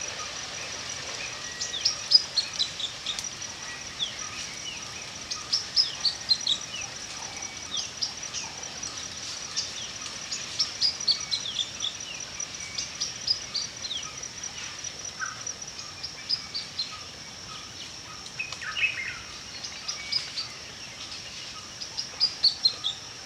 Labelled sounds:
Ashy Flycatcher (Muscicapa caerulescens)
- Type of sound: song